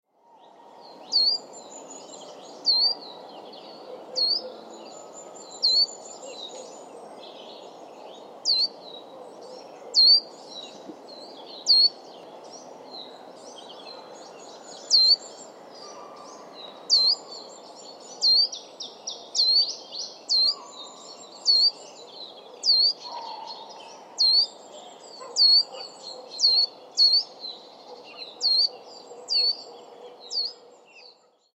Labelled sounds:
Coal Tit (Periparus ater)
- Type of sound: call
- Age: adult
- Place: Xinzo, Brión, A Coruña, Galicia, Spain
- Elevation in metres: 100
- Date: 2023-03-05 10:30